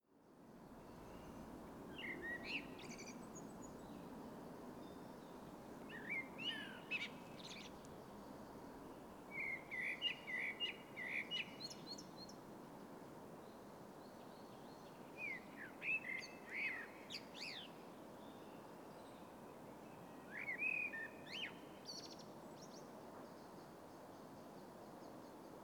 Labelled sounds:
Common Blackbird (Turdus merula)
- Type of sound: song
- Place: Warszawa, Warszawa, mazowieckie, Poland
- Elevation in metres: 80
- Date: 2020-03-09 17:30
- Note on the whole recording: Built up area adjacent to riparian forest